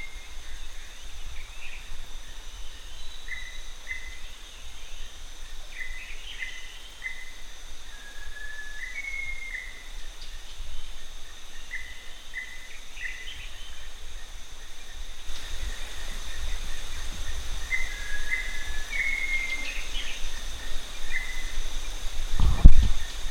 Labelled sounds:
Eastern Bearded Greenbul (Criniger chloronotus)
- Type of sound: call